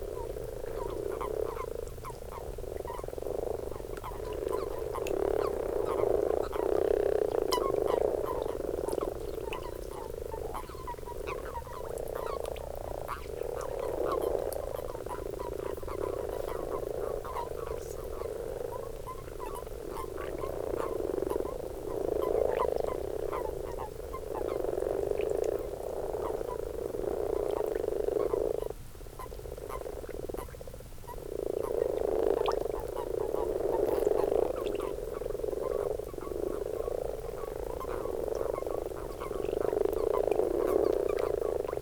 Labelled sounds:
Common Frog (Rana temporaria)
- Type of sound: advertisement call